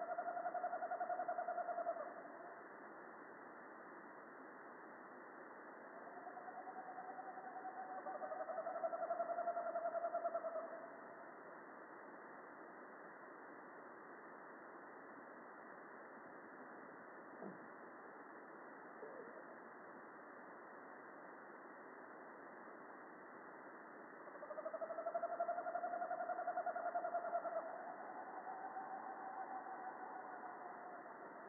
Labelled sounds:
Long-tufted Screech Owl (Megascops sanctaecatarinae)
- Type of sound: song